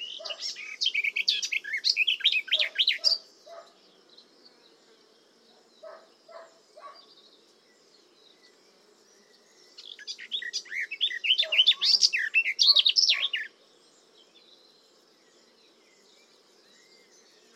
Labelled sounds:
Garden Warbler (Sylvia borin)